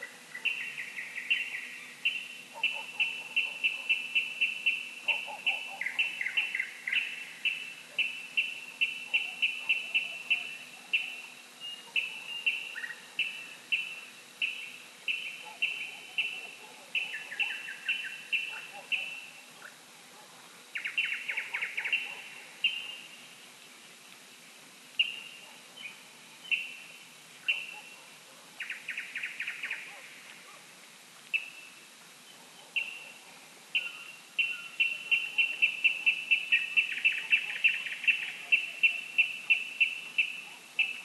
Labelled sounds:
Water Rail (Rallus aquaticus)
- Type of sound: song